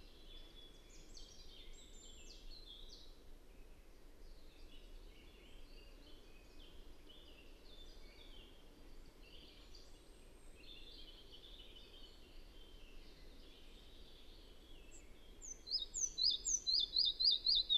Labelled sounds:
Red-breasted Flycatcher (Ficedula parva)
- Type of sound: song